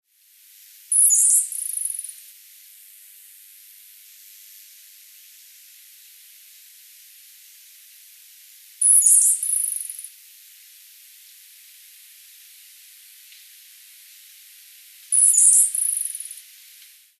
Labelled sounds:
Uniform Finch (Haplospiza unicolor)
- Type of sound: song
- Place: PN Itatiaia, Rio de Janeiro, Brazil
- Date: 2000-07-20